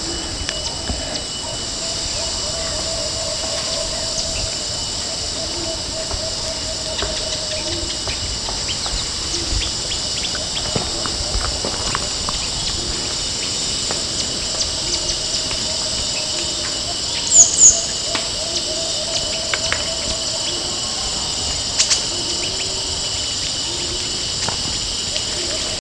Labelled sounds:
Mindanao Pygmy Babbler (Dasycrotapha plateni)
- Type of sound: call